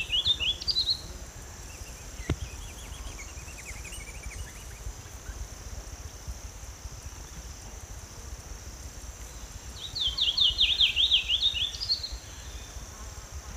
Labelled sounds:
Masked Yellowthroat (Geothlypis aequinoctialis)
- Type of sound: song